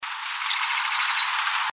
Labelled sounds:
Silvery-fronted Tapaculo (Scytalopus argentifrons)
- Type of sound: call
- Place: Monteverde Cloudforest Reserve, Puntarenas, Costa Rica
- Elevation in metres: 1700
- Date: 2002-04-26 00:00